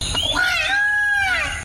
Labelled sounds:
Indian Peafowl (Pavo cristatus)
- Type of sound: alarm call
- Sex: male
- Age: adult
- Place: Baduraliya western province, Sri Lanka
- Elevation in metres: 30
- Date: 2020-12-10 09:00